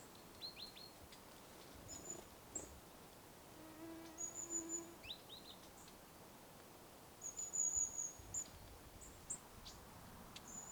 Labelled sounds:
Long-tailed Tit (Aegithalos caudatus)